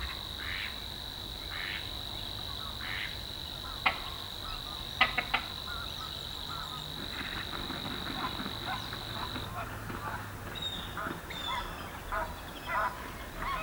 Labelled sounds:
Savi's Warbler (Locustella luscinioides)
- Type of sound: song